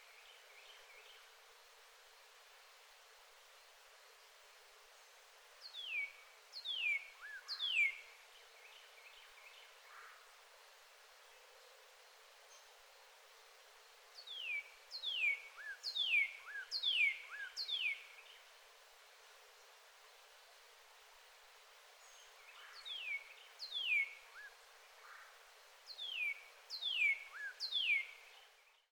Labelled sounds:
Northern Cardinal (Cardinalis cardinalis)
- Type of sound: song